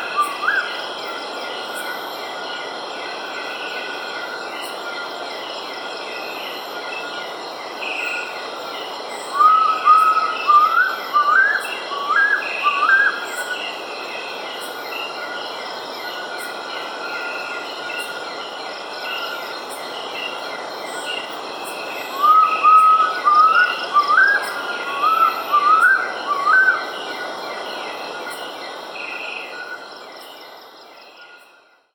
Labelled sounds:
Oriental Bay Owl (Phodilus badius)
- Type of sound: song